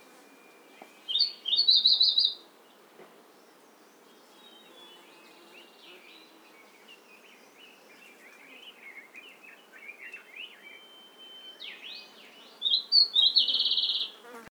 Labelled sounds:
White-spectacled Warbler (Phylloscopus intermedius)
- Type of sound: song